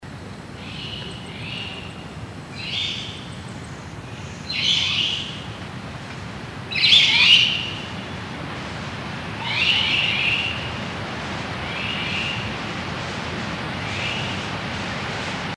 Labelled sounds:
Song Parrot (Geoffroyus heteroclitus)
- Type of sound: flight call
- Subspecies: heteroclitus
- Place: Tawaitara 3 km E Kirakira, Makira, Solomon Islands
- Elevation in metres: 20
- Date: 2006-11-23 17:10
- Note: Tape ref. A 271-273